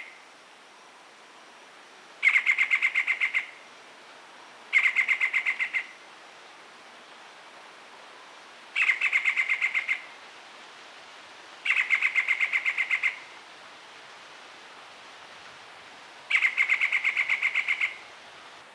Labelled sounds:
Goeldi's Antbird (Percnostola goeldii)
- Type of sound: alarm call